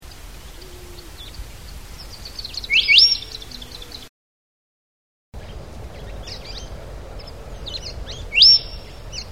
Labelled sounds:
Andean Tinamou (Nothoprocta pentlandii)
- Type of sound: song
- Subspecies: pentlandii
- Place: Along road down to the Río Khatu; near Inquisivi, La Paz, Bolivia
- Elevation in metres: 2050
- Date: 1994-01-27 18:55
- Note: Two birds on the first part. Consists of two parts, which were tape recorded about one day apart